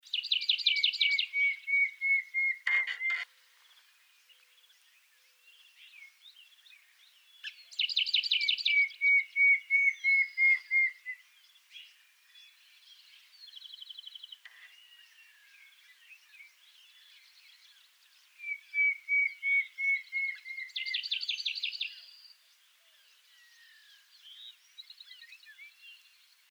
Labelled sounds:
Montezuma Quail (Cyrtonyx montezumae)
- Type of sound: song
- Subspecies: mearnsi
- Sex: female
- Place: Portal, Arizona, United States
- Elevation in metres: 1400
- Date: 2015-05-28 05:15
- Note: three loud female songs (mic handling error in the first) on a grassy hillside, another (male) bird calling faintly behind it